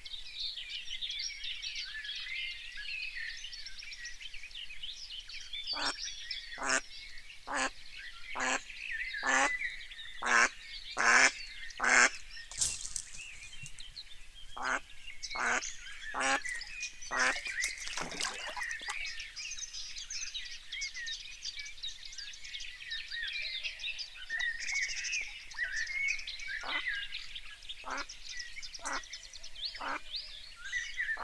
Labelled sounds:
Mallard (Anas platyrhynchos)
- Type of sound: call